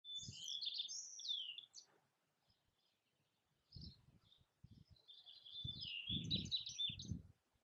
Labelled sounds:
Common Redstart (Phoenicurus phoenicurus)
- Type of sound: song
- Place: Malesco (near Finero), Provincia del Verbano-Cusio-Ossola, Piemonte, Italy
- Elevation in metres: 900
- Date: 2017-06-01 11:30